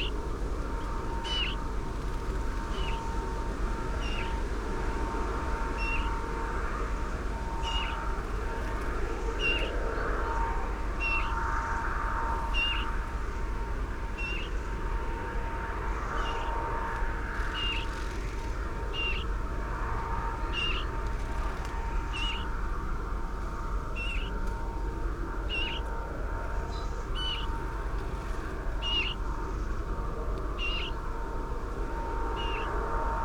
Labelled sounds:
Eurasian Bullfinch (Pyrrhula pyrrhula)
- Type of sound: call